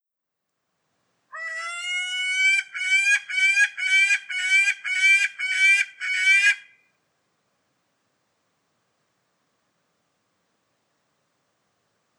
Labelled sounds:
Gyrfalcon (Falco rusticolus)
- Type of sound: call
- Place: Lycksele Municipality, Västerbottens län, Sweden
- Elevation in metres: 220
- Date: 2022-03-15 06:00